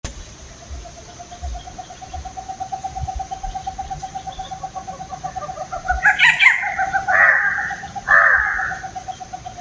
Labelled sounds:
Forest Owlet (Athene blewitti)
- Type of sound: call, duet, song
- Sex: male
- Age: adult
- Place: Dadra and Nagar Haveli (near Dapada), Dadra and Nagar Haveli and Daman and Diu, India
- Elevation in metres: 50
- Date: 2023-01-22 16:00